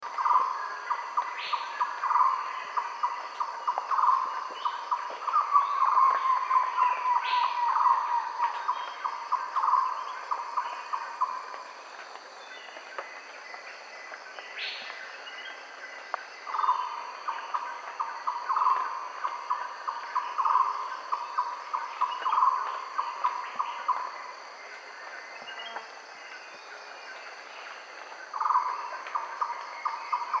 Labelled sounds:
Yellow-crowned Barbet (Psilopogon henricii)
- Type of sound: song
- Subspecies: henricii
- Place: Taman Negara: Merapoh entrance road, Pahang, Malaysia
- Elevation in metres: 180
- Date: 2016-08-26 08:22